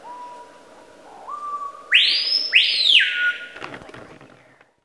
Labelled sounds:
Screaming Piha (Lipaugus vociferans)
- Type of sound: Song
- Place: Explorer's Inn, Tambopata, Peru
- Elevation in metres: 150
- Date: 2012-08-27 9:00